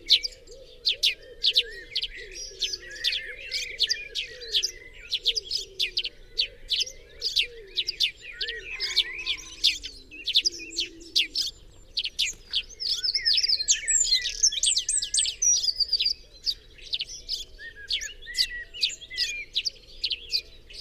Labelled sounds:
Eurasian Tree Sparrow (Passer montanus)